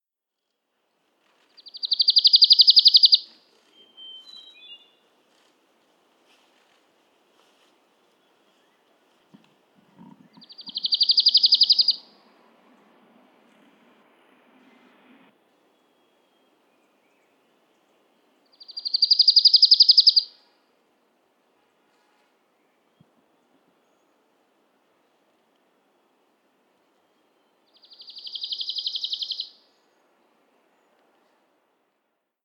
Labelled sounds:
Sikkim Treecreeper (Certhia discolor)
- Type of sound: call
- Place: Pelling, West Sikkim, Sikkim, India
- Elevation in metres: 1300
- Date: 2022-04-27 17:30